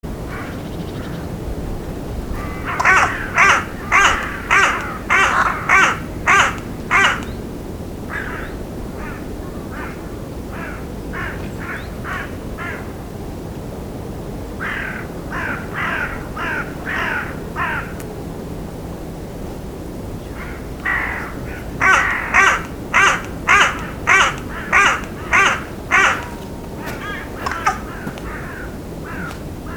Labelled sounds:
Hooded Crow (Corvus cornix)
- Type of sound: song
- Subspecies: cornix
- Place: Novocheboksarsk, gorod Novocheboksarsk, Chuvashia, Russian Federation
- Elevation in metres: 50
- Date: 2017-03-05 10:00
- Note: Spring repertoire of the song of the males